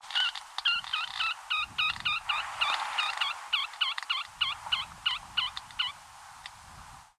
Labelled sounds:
Puna Tapaculo (Scytalopus simonsi)
- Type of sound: call
- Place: Abra Malaga area, Cuzco, Peru
- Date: 2009-08-02 09:00
- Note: ID certainty 100%. (Archiv. tape 547 side A track 178 seq. A)